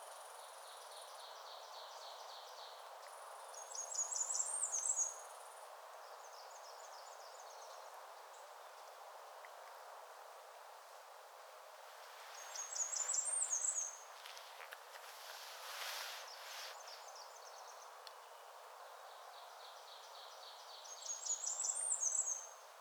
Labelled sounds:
Blackburnian Warbler (Setophaga fusca)
- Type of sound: song